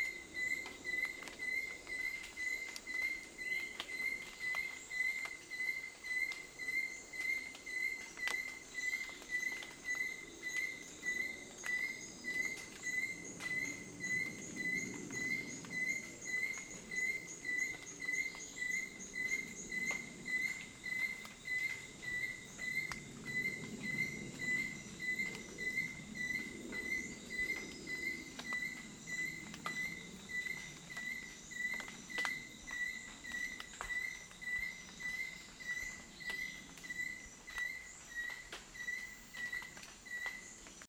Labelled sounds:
Black-crowned Antpitta (Pittasoma michleri)
- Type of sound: Song